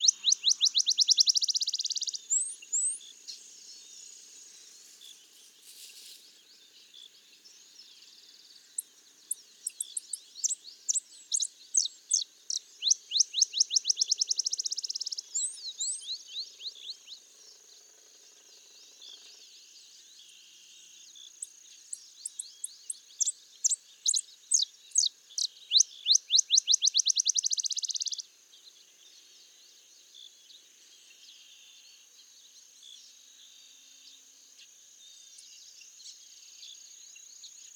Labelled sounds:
Botteri's Sparrow (Peucaea botterii)
- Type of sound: song
- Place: San Lorenzo Cacaotepec, San Lorenzo Cacaotepec, Oaxaca, Mexico
- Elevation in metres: 1600
- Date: 2021-06-20 07:30